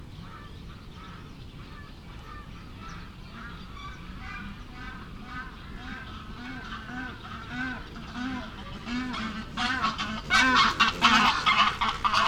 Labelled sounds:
Greylag Goose (Anser anser)
- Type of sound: call, flight call
- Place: Mendip District, (near Westhay), Somerset, England, United Kingdom
- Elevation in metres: 0
- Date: 2019-04-28 06:44
- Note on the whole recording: Greylag goose call ... not filtered ... pre-amped mics in a SASS ... background noise ... taken from an extended recording